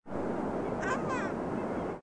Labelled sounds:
Yellow-legged Gull (Larus michahellis)
- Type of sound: call
- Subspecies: atlantis
- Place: Montaña Clara, Lanzarote, Las Palmas, Canary Islands, Spain
- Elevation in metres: 200
- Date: 2020-01-30 07:00